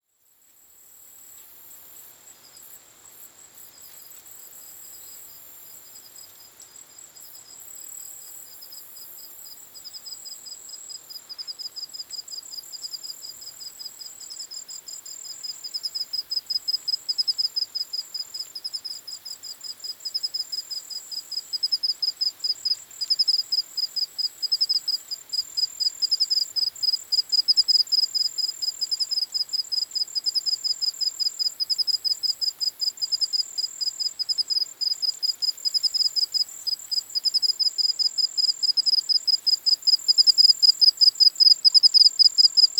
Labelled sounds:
Oceanic field cricket (Teleogryllus oceanicus)
- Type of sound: calling song
- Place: Jiuduansha Wetland National Nature Reserve, Shanghai, China
- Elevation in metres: 0
- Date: 2023-09-06 22:06